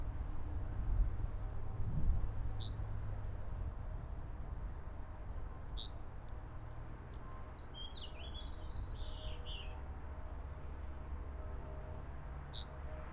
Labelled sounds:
Yellowhammer (Emberiza citrinella)
- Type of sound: call
- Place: Leszno, Leszno, wielkopolskie, Poland
- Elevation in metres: 110
- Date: 2022-04-17 15:34
- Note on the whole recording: Bird calling while perched on a tree by a railway. No edits